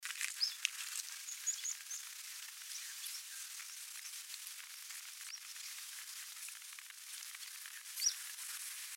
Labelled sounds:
Common Chiffchaff (Phylloscopus collybita)
- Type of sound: call
- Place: El Montsià (near Amposta), Tarragona, Cataluña, Spain
- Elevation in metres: 0
- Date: 2016-12-28 12:10
- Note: but which one?